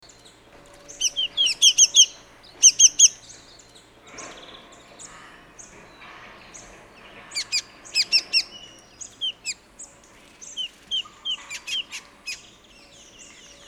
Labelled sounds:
Black-headed Honeyeater (Melithreptus affinis)
- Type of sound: call
- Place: Sainty's Creek, Bruny Island, Tasmania, Australia
- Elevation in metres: 10
- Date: 2016-01-22 09:00
- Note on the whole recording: calls from a couple of birds that were part of a small flock moving through tall eucalyptus woodland along a creek